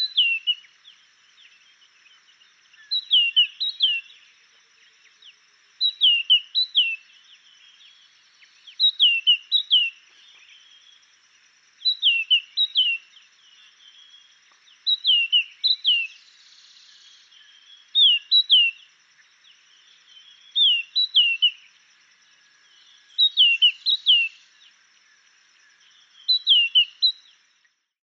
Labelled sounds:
White-browed Scrub Robin (Cercotrichas leucophrys)